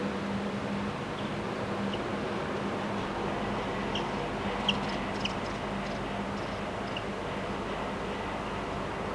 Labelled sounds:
European Greenfinch (Chloris chloris)
- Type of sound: nocturnal flight call
- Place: Plaça Vila VNG - Catalunya, Spain
- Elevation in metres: 20
- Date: 2023-12-06 02:40